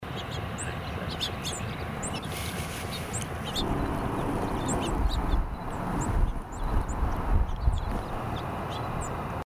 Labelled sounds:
Vesper Sparrow (Pooecetes gramineus)
- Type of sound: flight call
- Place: Griffith Park (near Los Angeles), Los Angeles County, California, United States
- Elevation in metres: 300
- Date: 2022-10-08 08:30